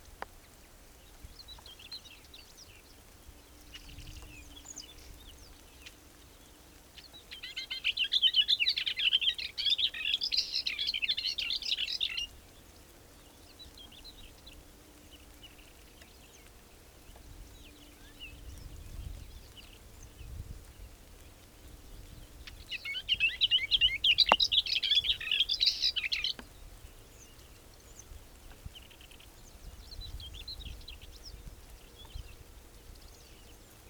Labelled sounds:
Booted Warbler (Iduna caligata)
- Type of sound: song